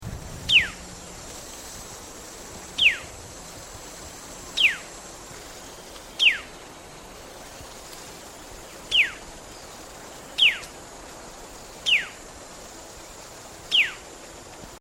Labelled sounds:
Black-backed Puffback (Dryoscopus cubla)
- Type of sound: call
- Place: Changombe Forest, Rabai District, Coastal Province, Kenya
- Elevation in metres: 120
- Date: 2012-02-12 11:00